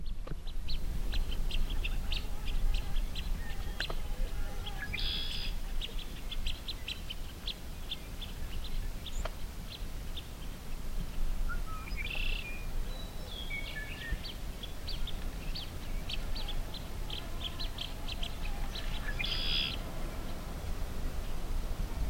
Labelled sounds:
Blue-winged Teal (Spatula discors)
- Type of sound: call
- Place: Paulo Reservoir, Valley County, Montana, United States
- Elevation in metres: 700
- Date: 2016-05-06 16:14